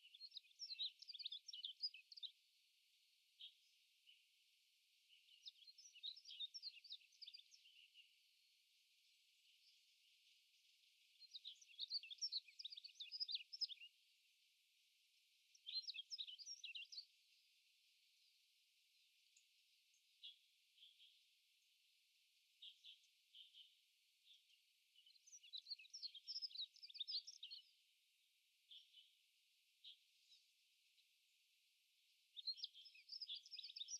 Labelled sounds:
Yellow-throated Bunting (Emberiza elegans)